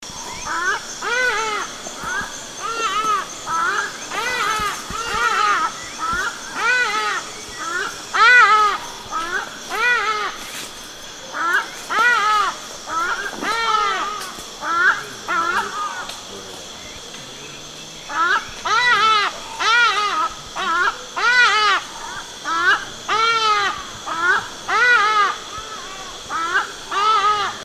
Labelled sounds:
Hadada Ibis (Bostrychia hagedash)
- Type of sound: call
- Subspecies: brevirostris
- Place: Mvuu, Liwonde, Malawi
- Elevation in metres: 480
- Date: 2015-12-07 07:27